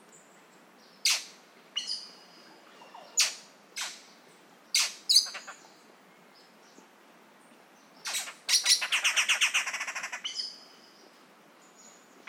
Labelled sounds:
Black-headed Saltator (Saltator atriceps)